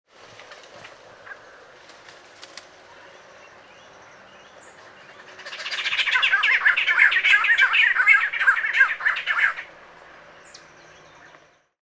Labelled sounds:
Yellow-throated Leaflove (Atimastillas flavicollis)
- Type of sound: song
- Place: Brufut, Kombo North, West Coast Region, Gambia
- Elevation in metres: 10
- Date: 2018-06-18 11:00